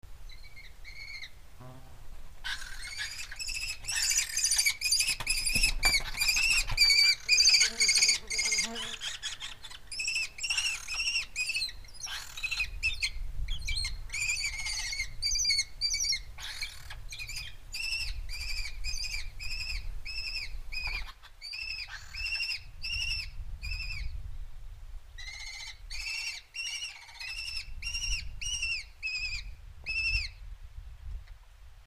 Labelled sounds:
Lesser Kestrel (Falco naumanni)
- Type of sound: call
- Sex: female, male
- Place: el planerón, belchite, zaragoza, aragón, Spain
- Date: 2017-04-24
- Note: Grabado en un cortijo abandonado situado en una zona de estepa árida mezclada con cereal de secano